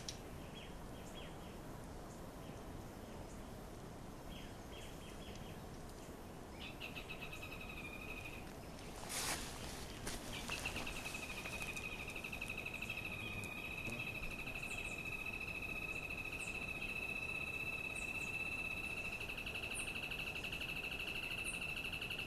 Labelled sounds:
Bolivian Tapaculo (Scytalopus bolivianus)
- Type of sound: song